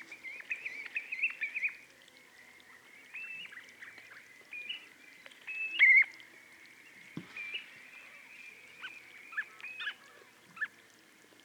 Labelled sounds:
Common Ringed Plover (Charadrius hiaticula)